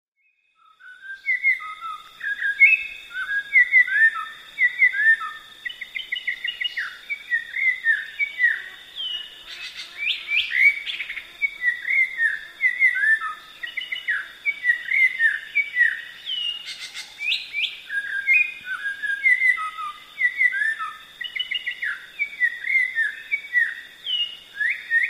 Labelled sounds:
Snowy-crowned Robin-Chat (Cossypha niveicapilla)
- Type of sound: song
- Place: KEEP Bandas, Kakamega Forest, Kenya
- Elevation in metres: 1625
- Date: 2012-02-28 6:30